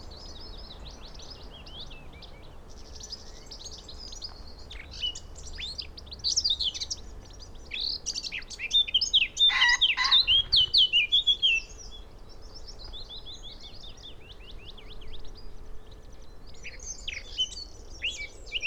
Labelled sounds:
Eurasian Blackcap (Sylvia atricapilla)
- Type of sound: song